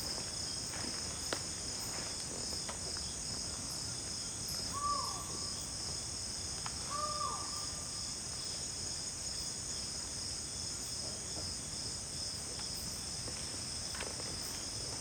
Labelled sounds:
Collared Forest Falcon (Micrastur semitorquatus)
- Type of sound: song